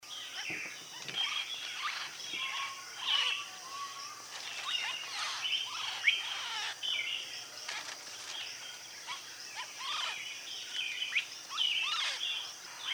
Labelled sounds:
Russet-backed Oropendola (Psarocolius angustifrons)
- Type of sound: call
- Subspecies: alfredi
- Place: Rio Chandless, Parque Estadual Chandless, Manoel Urbano, Acre, Brazil
- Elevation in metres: 190
- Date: 2008-02-15 17:00
- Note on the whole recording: DCB 600-13